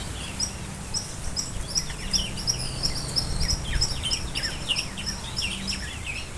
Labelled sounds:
Maracaibo Tody-Flycatcher (Todirostrum viridanum)
- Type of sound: song
- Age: adult
- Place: Infantil Paseo Monseñor Iturriza Park (near Coro), Miranda, Falcón, Venezuela
- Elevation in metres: 10
- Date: 2023-11-10 09:00